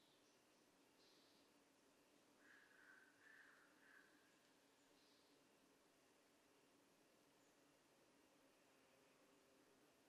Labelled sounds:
Koklass Pheasant (Pucrasia macrolopha)
- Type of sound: call